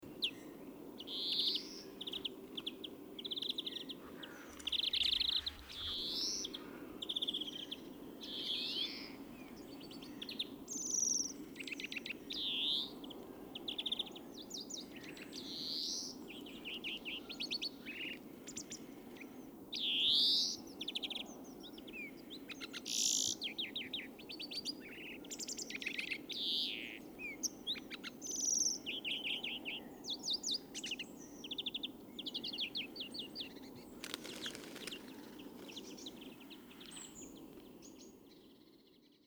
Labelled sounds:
European Greenfinch (Chloris chloris)
- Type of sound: song
- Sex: male
- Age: adult
- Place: Høsbjør, Ringsaker, County of Hedmark, Norway
- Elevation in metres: 150
- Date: 2021-02-12 15:32